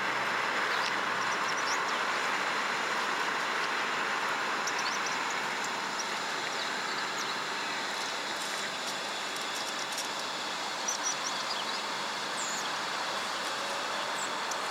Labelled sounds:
Black Redstart (Phoenicurus ochruros)
- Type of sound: subsong